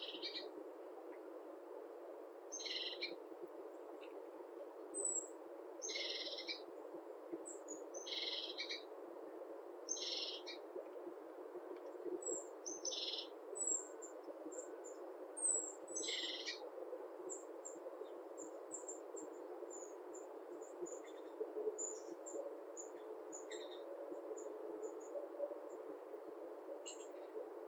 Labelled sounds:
Great Tit (Parus major)